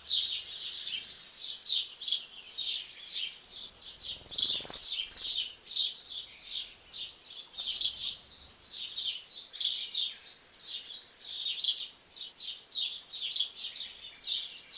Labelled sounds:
House Sparrow (Passer domesticus)